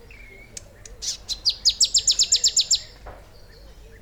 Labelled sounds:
Variable Sunbird (Cinnyris venustus)
- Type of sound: call
- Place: KIA Lodge, Kilimanjaro, Tanzania
- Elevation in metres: 900
- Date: 2017-02-05 07:39